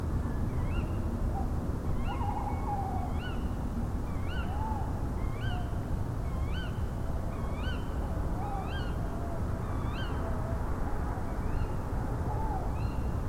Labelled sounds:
Tawny Owl (Strix aluco)
- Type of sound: call, song
- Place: Fléron, Liège, Wallonie, Belgium
- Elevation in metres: 200
- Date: 2022-04-04 23:17